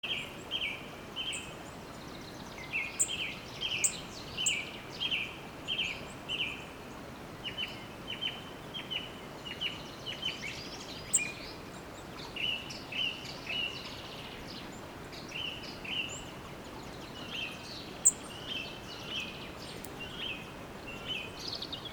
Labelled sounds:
Hawfinch (Coccothraustes coccothraustes)
- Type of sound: call
- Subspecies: nigricans
- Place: Sym, Astara, Azerbaijan
- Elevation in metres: 500
- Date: 2019-04-17 18:00